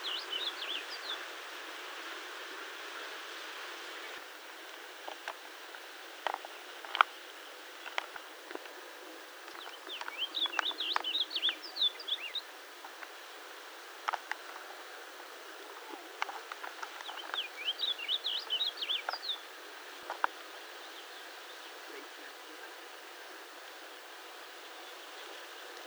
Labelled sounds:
Grey-crowned Yellowthroat (Geothlypis poliocephala)
- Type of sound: song